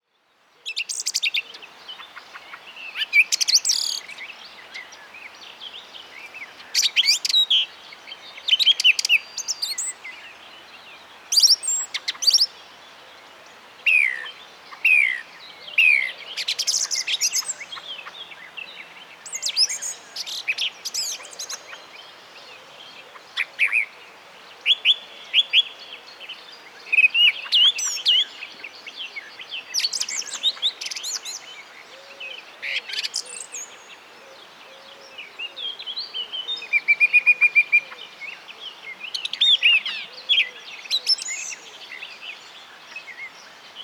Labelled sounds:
Song Thrush (Turdus philomelos)
- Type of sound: song
- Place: Gmina Kamienna Góra (near Janiszów), kamiennogórski, Dolnośląskie, Poland
- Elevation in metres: 480
- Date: 2021-06-05 05:40